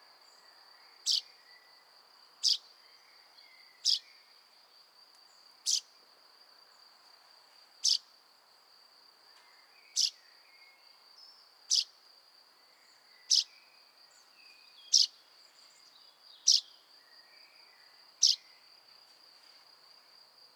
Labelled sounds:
Common Chaffinch (Fringilla coelebs)
- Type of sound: begging call